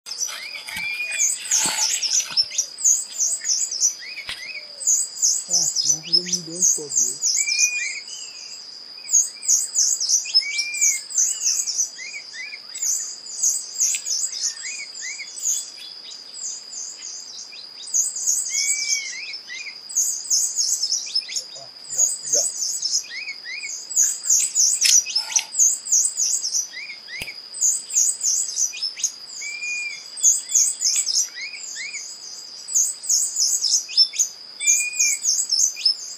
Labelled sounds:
Cinnamon-throated Hermit (Phaethornis nattereri)
- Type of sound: song
- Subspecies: maranhaoensis
- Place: Aruanã - GO (near Aruanã), Aruanã, Goiás, Brazil
- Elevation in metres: 260
- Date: 2018-08-26 7:29